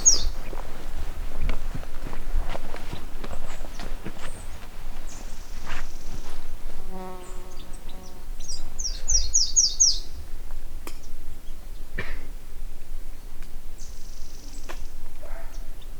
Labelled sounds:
Slate-throated Whitestart (Myioborus miniatus)
- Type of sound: song